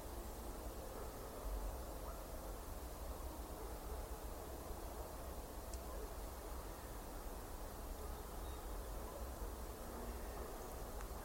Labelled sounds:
Common Kestrel (Falco tinnunculus)
- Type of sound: flight call